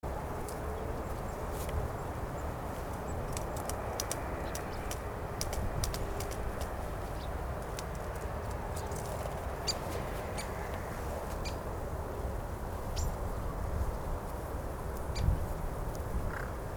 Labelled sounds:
Lesser Spotted Woodpecker (Dryobates minor)
- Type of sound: call
- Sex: female
- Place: Cheboksary, gorod Cheboksary, Chuvashia, Russian Federation
- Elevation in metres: 150
- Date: 2013-11-03 09:30
- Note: knocking on the a dry blade of burdock